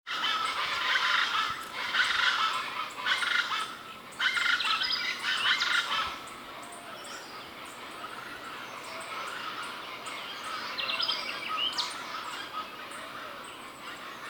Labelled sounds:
Rufous-vented Chachalaca (Ortalis ruficauda)
- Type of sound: call
- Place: Blue Waters Inn, Speyside, Tobago, Trinidad & Tobago
- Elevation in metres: 10
- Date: 2014-07-27 07:00
- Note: Recorded at Blue Waters Inn, Speyside, Tobago. Many Rufous-vented Chachalacas calling every morning. Background species I think is Bananquit and House Wren. Recorded with mobile phone (Samsung Galaxy S3). Original file converted to mp3-format